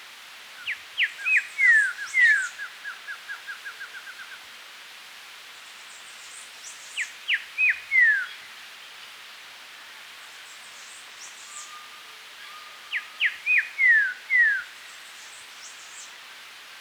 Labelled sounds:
Blue-grey Saltator (Saltator coerulescens)